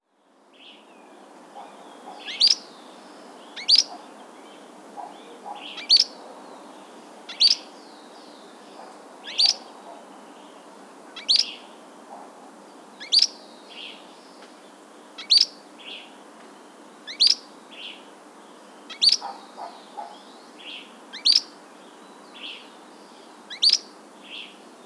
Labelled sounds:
Tufted Tit-Tyrant (Anairetes parulus)
- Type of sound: call
- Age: adult
- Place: Plaza Panama, Vitacura, Santiago, Región Metropolitana, Chile
- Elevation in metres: 750
- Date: 2022-10-23 05:00
- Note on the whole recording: It was calling persistently inside a tree, exposed to high intensity street led lights. I compared the calls with others anairetes's genus and it heards similar to this species. The regular species in this territory is Anairetes parulus